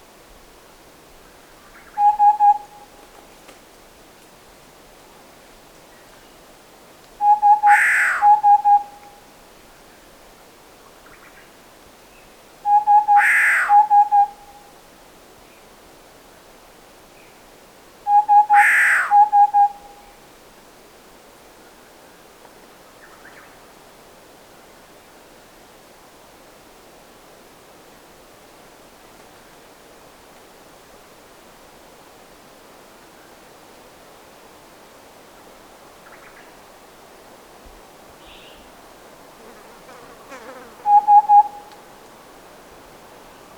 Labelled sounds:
East Coast Boubou (Laniarius sublacteus)
- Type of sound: song